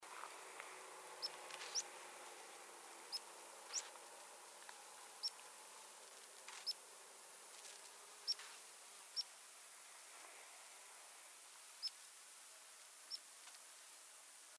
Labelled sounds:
Giant Hummingbird (Patagona gigas)
- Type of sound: call
- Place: Middle Cerro Tunari, Cochabamba dept., Bolivia
- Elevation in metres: 3400
- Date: 2007-07-08 09:30